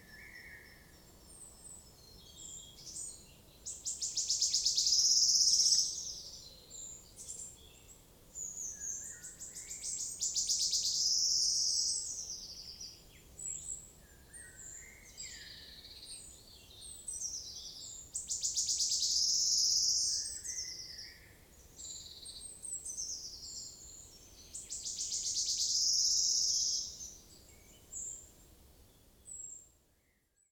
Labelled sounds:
Wood Warbler (Phylloscopus sibilatrix)
- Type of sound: song